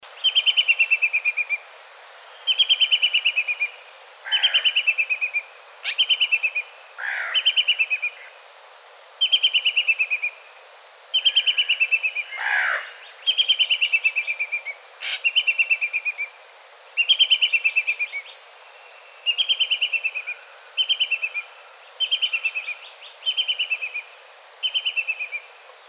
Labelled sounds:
White-throated Kingfisher (Halcyon smyrnensis)
- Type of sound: song
- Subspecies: gularis
- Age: adult
- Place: Near waterfall trail, Samar National Park, Eastern Visayas, Philippines
- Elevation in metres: 190
- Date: 2020-02-22 08:02